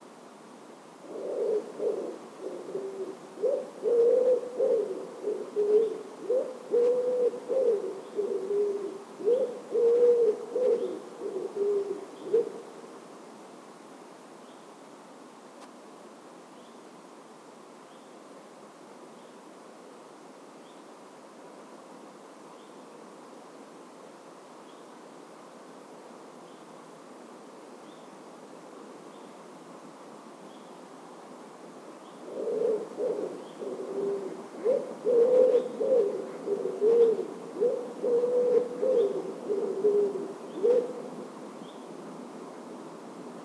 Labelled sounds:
Common Wood Pigeon (Columba palumbus)
- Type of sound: song
- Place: Stadtwald Augsburg, WEST OF LANGES GERÄUMT, Germany
- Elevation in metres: 500
- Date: 2015-08-02 19:30